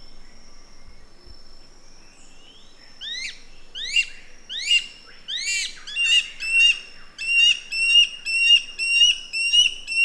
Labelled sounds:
Variable Goshawk (Accipiter hiogaster)
- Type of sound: call